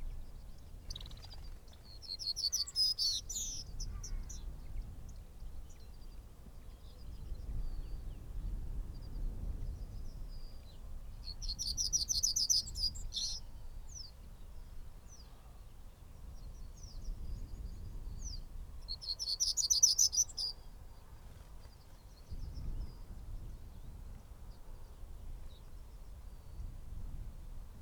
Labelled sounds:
Yellowhammer (Emberiza citrinella)
- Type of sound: song